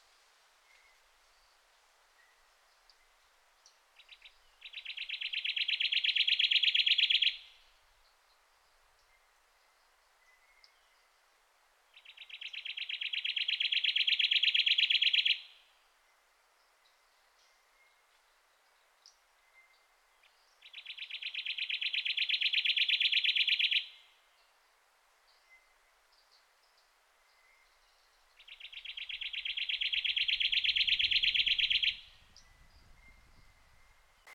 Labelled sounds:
Evergreen Forest Warbler (Bradypterus lopezi)
- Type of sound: song